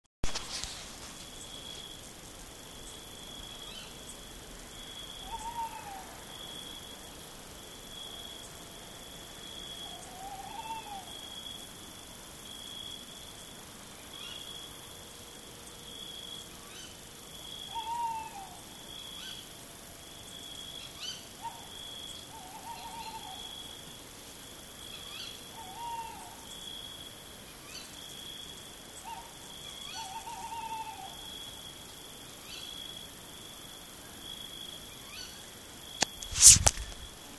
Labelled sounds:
Tawny Owl (Strix aluco)
- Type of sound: song
- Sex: female, male
- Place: Dosolo (near Villastrada), Provincia di Mantova, Lombardia, Italy
- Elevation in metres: 20
- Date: 2018-08-21 21:00